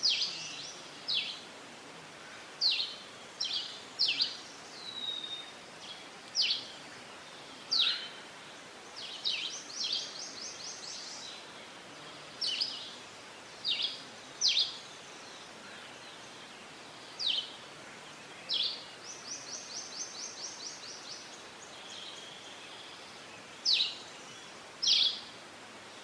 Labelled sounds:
Chivi Vireo (Vireo chivi)
- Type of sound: song